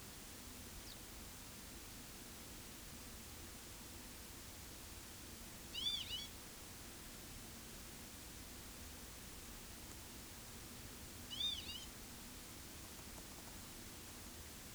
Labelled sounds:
Northern Lapwing (Vanellus vanellus)
- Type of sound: call